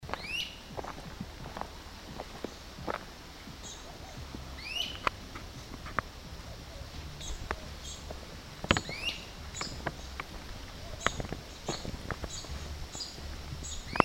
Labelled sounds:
Great Crested Flycatcher (Myiarchus crinitus)
- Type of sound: call
- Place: Pueblo Nuevo, Francisco Morazán, Honduras
- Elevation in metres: 750
- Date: 2015-12-27 08:00